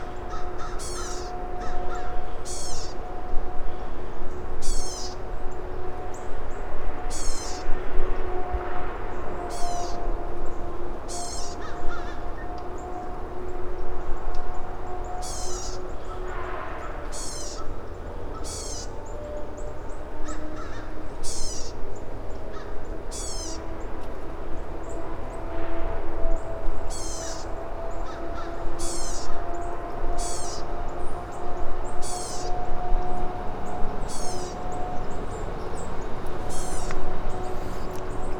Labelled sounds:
House Wren (Troglodytes aedon)
- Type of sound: call